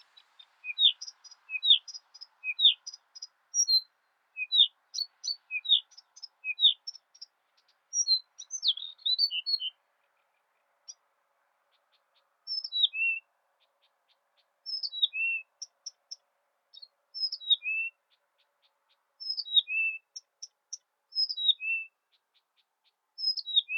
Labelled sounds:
Blyth's Reed Warbler (Acrocephalus dumetorum)
- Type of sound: song